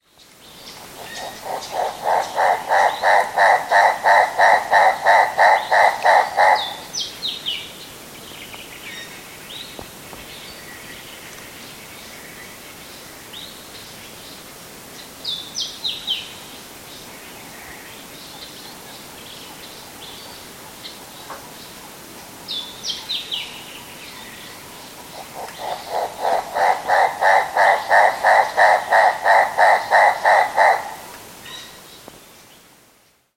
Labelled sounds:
Knysna Turaco (Tauraco corythaix)
- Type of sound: call
- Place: Tharfield (near Port Alfred), Eastern Cape, South Africa
- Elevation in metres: 20
- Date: 2019-02-23 06:52
- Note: Calling from within forest canopy